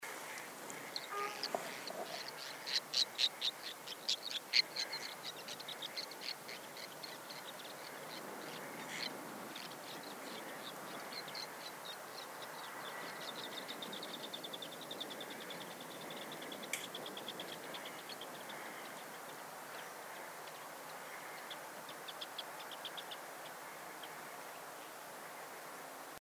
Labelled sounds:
White-bellied Cinclodes (Cinclodes palliatus)
- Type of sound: song
- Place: Huarochirí, Junín, Peru
- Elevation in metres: 4800
- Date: 2015-07-15 10:30
- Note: Chorus of six birds, wing waving as they vocalized, perched on peat bog. Quite far off mic